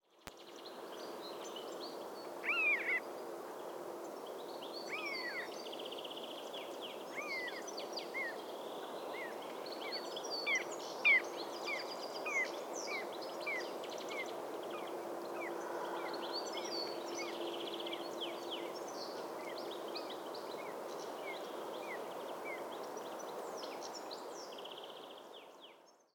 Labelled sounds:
Common Buzzard (Buteo buteo)
- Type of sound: song
- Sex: female, male
- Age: adult
- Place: Lektorsstigen (near Stockholm), Stockholm Municipality, Stockholms län, Sweden
- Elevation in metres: 20
- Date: 2022-04-02 11:00
- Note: Pair in display high overhead, tumbling and calling